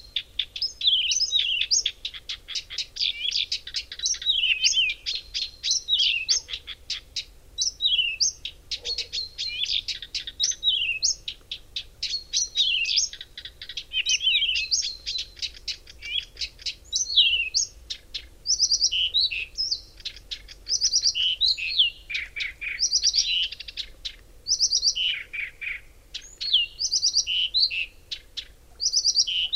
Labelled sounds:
Blyth's Reed Warbler (Acrocephalus dumetorum)